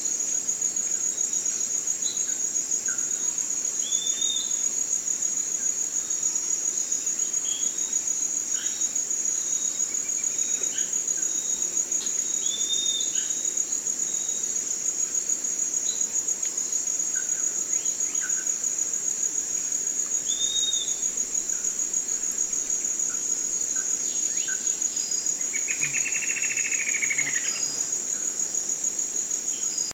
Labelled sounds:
Bahia Antwren (Herpsilochmus pileatus)
- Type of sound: song